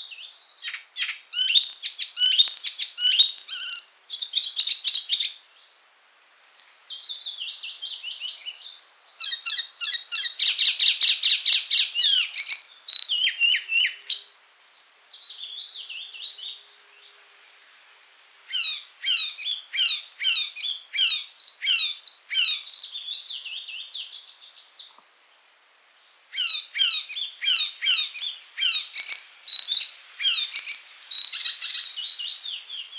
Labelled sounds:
Icterine Warbler (Hippolais icterina)